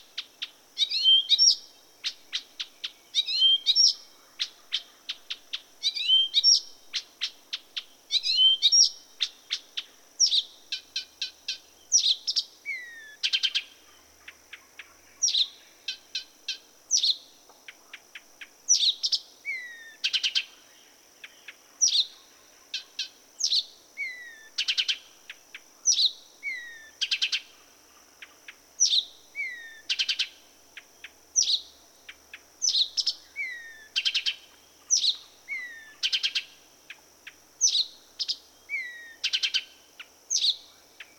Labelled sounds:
Blyth's Reed Warbler (Acrocephalus dumetorum)